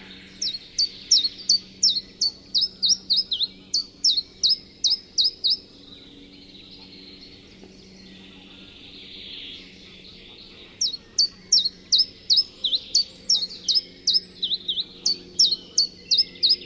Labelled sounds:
Common Chiffchaff (Phylloscopus collybita)
- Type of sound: song